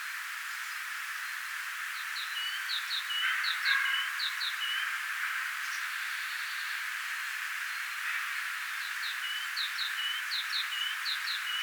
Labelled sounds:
Great Tit (Parus major)
- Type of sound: song